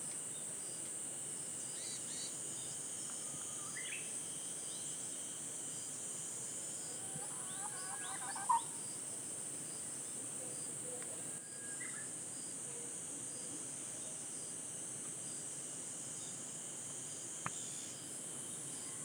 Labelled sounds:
Japanese Bush Warbler (Horornis diphone)